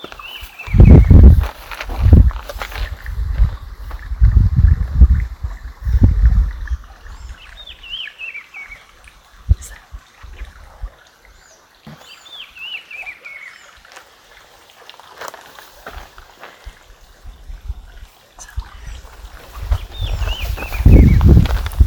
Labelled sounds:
Rufous-browed Peppershrike (Cyclarhis gujanensis)
- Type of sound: song